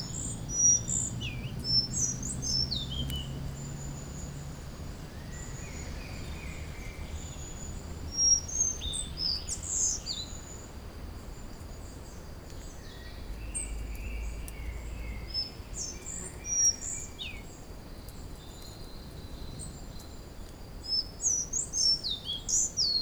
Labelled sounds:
Collared Flycatcher (Ficedula albicollis)